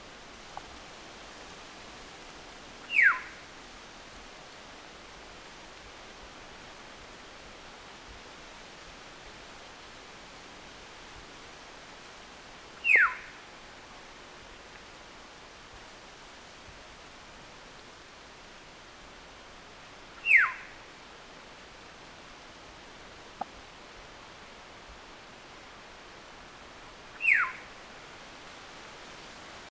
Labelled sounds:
Black-hooded Oriole (Oriolus xanthornus)
- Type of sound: call